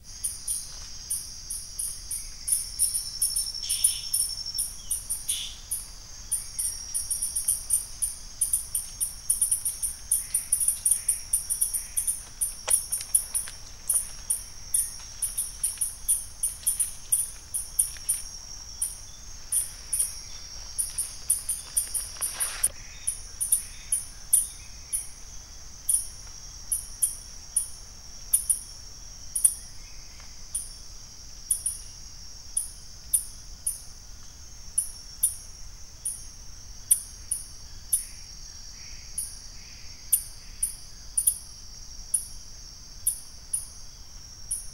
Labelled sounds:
Pectoral Sparrow (Arremon taciturnus)
- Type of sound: call
- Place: Carajás, Aguas Claras area, Pará, Brazil
- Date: 2005-01-11 06:30
- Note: ID certainty 100%. (Archiv. tape 351 side B track 31 seq. A)